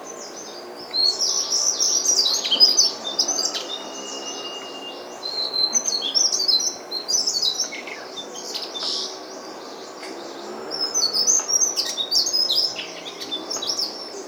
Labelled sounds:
Himalayan Shortwing (Brachypteryx cruralis)
- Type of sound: song
- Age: adult
- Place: Ang Ka Summit Trail, Doi Inthanon National Park, Thailand
- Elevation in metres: 2500
- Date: 2024-02-27 06:30